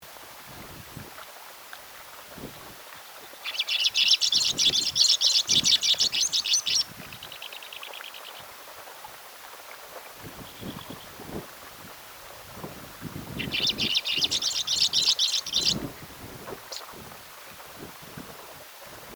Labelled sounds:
Patagonian Yellow Finch (Sicalis lebruni)
- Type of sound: song
- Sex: male
- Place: Laguna LA4, Meseta Buenos Aires, Santa Cruz, Argentina
- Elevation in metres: 1400
- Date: 2018-01-09 11:00
- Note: Singing from a small cliff surrounding a lagoon in Patagonian steppe, about 20ft away